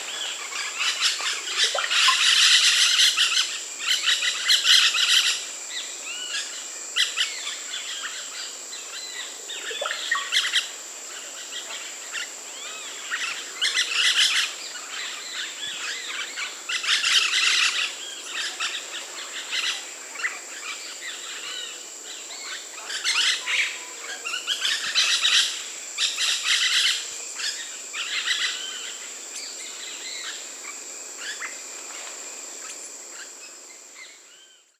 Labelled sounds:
Rose-fronted Parakeet (Pyrrhura roseifrons)
- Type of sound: call
- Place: Reserva Natural Palmarí, Rio Javarí, AM, Brazil
- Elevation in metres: 80
- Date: 2020-10-18 13:30